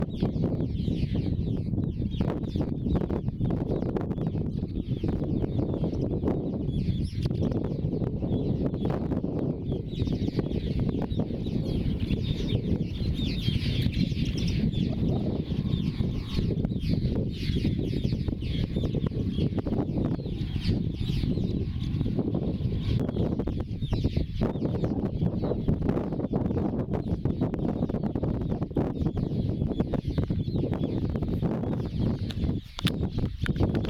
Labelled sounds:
South African Cliff Swallow (Petrochelidon spilodera)
- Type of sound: call
- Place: Shoongezight Cliffswallow colony, Jagersfontein rd, BloemfonteinFree State, South Africa
- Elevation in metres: 1300
- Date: 2018-02-10 07:00